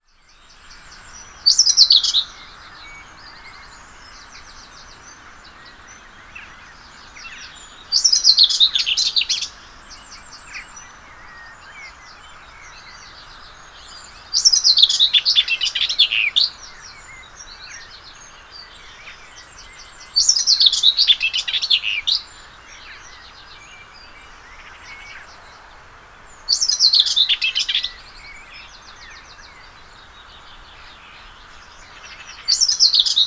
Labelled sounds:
Common Whitethroat (Curruca communis)
- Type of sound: song
- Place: Welwyn Hatfield (near Hatfield), Hertfordshire, England, United Kingdom
- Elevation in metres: 80
- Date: 2023-06-11 06:39